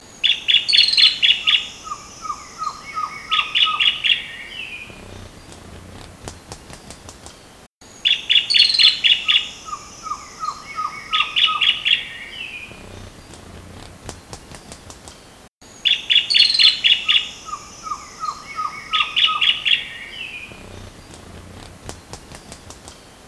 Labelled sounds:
Bar-throated Apalis (Apalis thoracica)
- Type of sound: song
- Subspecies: uluguru
- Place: Kimhandu Hill, Kipalu camp, Uluguru South F.R, Morogoro Region, Tanzania
- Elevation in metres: 2145
- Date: 1993-10-22 06:04
- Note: A duet which ends with wing clappinger, repeated four times